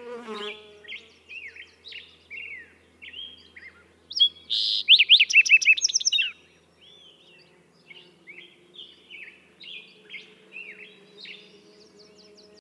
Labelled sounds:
Thick-billed Fox Sparrow (Passerella megarhyncha)
- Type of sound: song